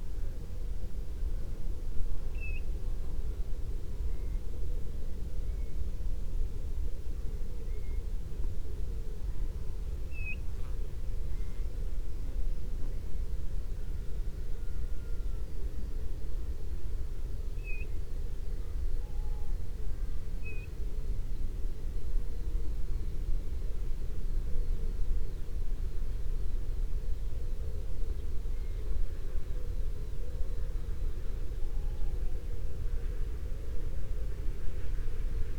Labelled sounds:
European Golden Plover (Pluvialis apricaria)
- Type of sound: flight call